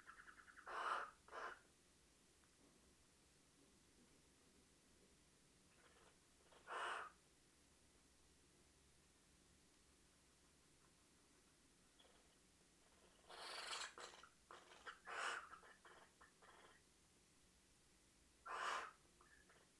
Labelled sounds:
Western Barn Owl (Tyto alba)